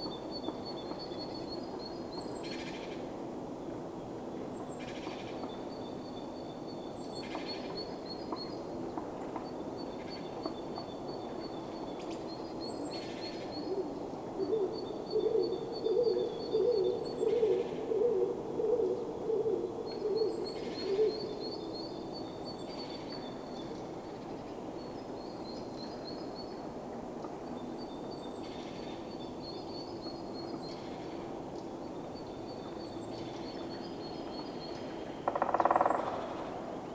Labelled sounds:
Stock Dove (Columba oenas)
- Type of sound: song